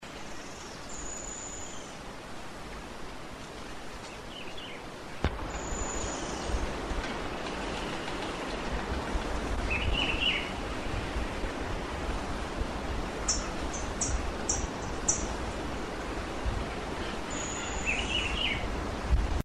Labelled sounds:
Speckle-chested Piculet (Picumnus steindachneri)
- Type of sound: song
- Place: Gocta, near Chachapoyas, Amazonas, Peru
- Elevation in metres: 1650
- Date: 2006-05-28 10:00